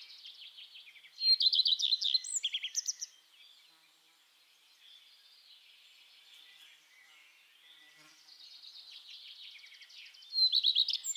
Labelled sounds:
Common Redstart (Phoenicurus phoenicurus)
- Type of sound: song